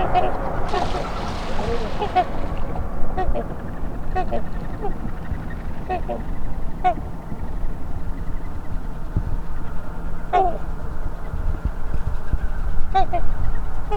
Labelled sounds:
Trumpeter Swan (Cygnus buccinator)
- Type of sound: Wing sounds of a pair landing at about 40 seconds. Some wind and traffic noise